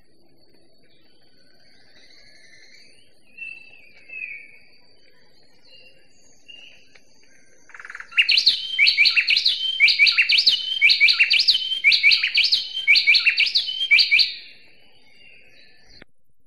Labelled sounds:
Bay Wren (Cantorchilus nigricapillus)
- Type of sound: song